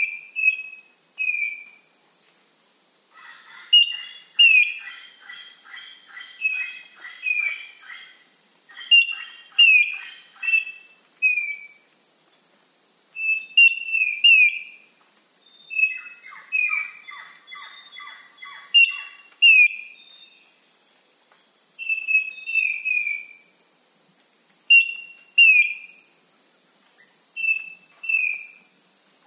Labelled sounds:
Chestnut-backed Antbird (Poliocrania exsul)
- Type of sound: song